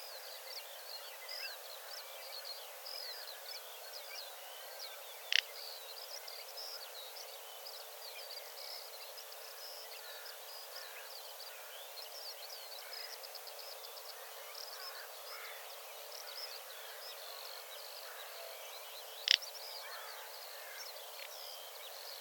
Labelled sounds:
Little Bustard (Tetrax tetrax)
- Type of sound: song